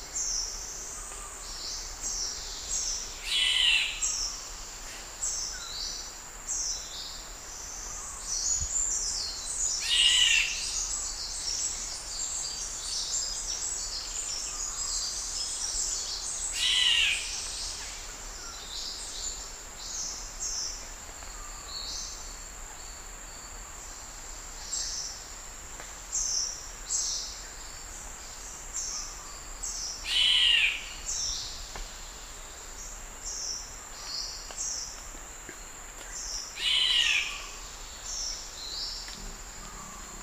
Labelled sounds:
Sao Tome Oriole (Oriolus crassirostris)
- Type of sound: call